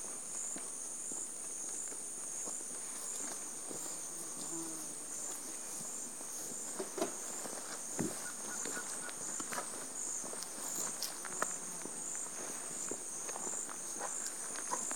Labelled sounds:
Azure-naped Jay (Cyanocorax heilprini)
- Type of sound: call